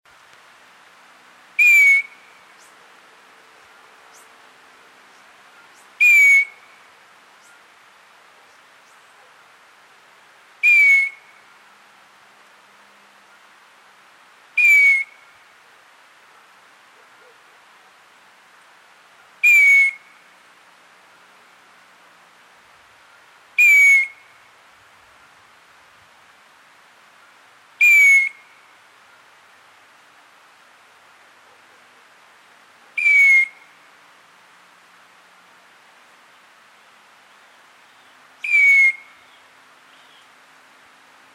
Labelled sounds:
Rufous-faced Antpitta (Grallaria erythrotis)
- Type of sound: call
- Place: Locotal, La Siberia, Santa Cruz, Bolivia
- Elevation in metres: 2500
- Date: 2021-02-21 18:00